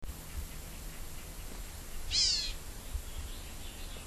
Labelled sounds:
Black-capped Gnatcatcher (Polioptila nigriceps)
- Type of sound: call
- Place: Guadalupe Canyon, Hidalgo County, New Mexico, United States
- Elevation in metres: 1300
- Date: 2016-07-31 09:30